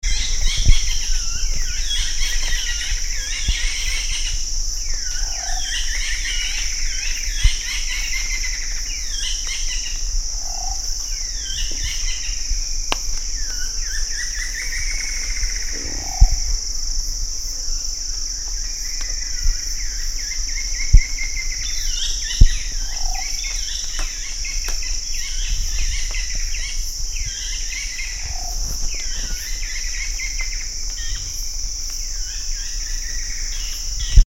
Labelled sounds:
Common Paradise Kingfisher (Tanysiptera galatea)
- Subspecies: doris
- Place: Morotai Island, Morotai Island Regency, North Maluku, Indonesia
- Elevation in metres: 400
- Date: 2016-09-01 08:00